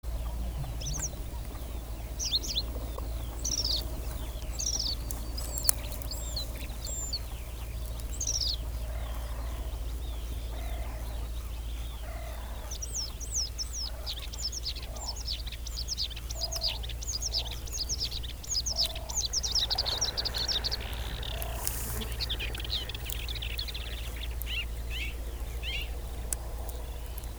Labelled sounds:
Paddyfield Warbler (Acrocephalus agricola)
- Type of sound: song
- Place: Abzelilovskiy rayon, Respublika Bashkortostan, Russian Federation
- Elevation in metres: 400
- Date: 2016-05-06 08:00